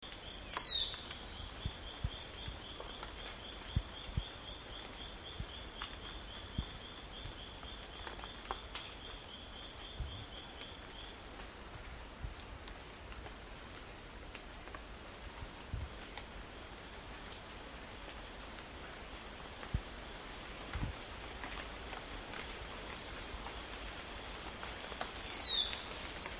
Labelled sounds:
Wire-tailed Manakin (Pipra filicauda)
- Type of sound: call
- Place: Sani lodge, Napo, Ecuador
- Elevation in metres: 200
- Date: 2006-11-30 8:00